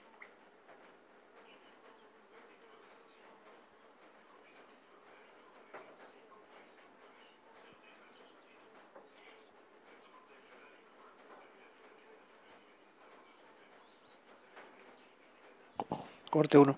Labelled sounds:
White-tailed Goldenthroat (Polytmus guainumbi)
- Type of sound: song
- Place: Reserva Natural Rincón de Santa María. Ituzaingó, Corrientes, Argentina
- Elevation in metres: 90
- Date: 2020-01-30 12:00
- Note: Grabación de Polytmus guainumbi en el parquizado de Reserva Natural Rincón de Santa María